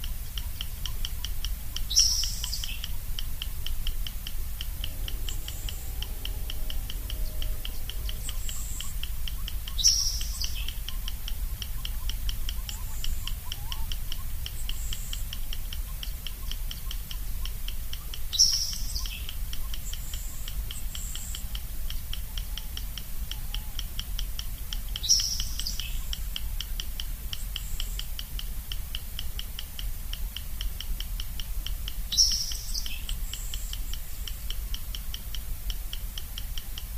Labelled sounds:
Yellow Rail (Coturnicops noveboracensis)
- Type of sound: song